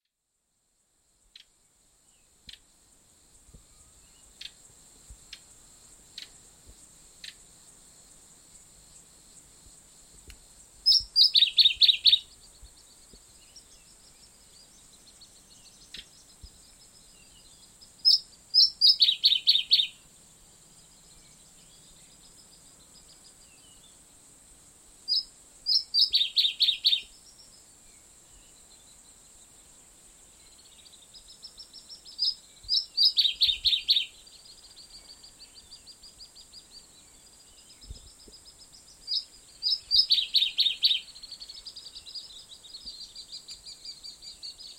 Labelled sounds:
Barratt's Warbler (Bradypterus barratti)
- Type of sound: call, song
- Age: juvenile
- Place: God's Window, Grasskop, South Africa
- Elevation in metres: 1700
- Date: 2017-04-06 07:00
- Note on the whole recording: Seen very closely on trail; calling and then singing strongly in response to a little playback of own calls. Same individual as XC368199